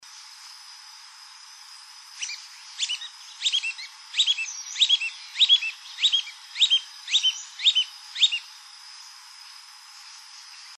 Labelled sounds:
Olivaceous Woodcreeper (Sittasomus griseicapillus)
- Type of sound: song
- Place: Fazenda Boa Sorte, Murici, Alagoas., Brazil
- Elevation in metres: 100
- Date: 2008-11-09 5:35